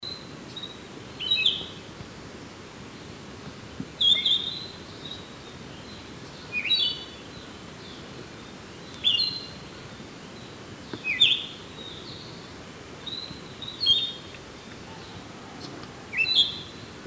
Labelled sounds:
Andean Solitaire (Myadestes ralloides)
- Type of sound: song
- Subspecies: venezuelensis
- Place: Zamora-Chinchipe: Chinapinza at 1700 m, Ecuador
- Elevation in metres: 1700
- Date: 1990-09-10